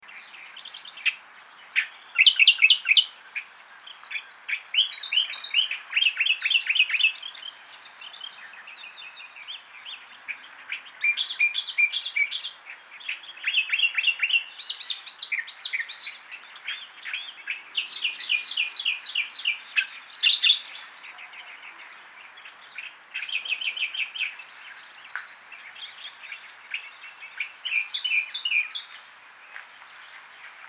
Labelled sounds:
Australian Reed Warbler (Acrocephalus australis)
- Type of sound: song
- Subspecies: australis
- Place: Lake Wendouree, Ballarat City, Victoria, Australia
- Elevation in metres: 440
- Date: 2015-10-16 15:21